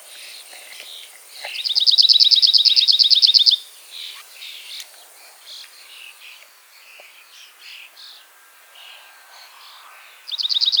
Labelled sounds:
Cirl Bunting (Emberiza cirlus)
- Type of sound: song
- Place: Poussan, Hérault, Occitanie, France
- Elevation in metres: 50
- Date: 2017-05-25 17:00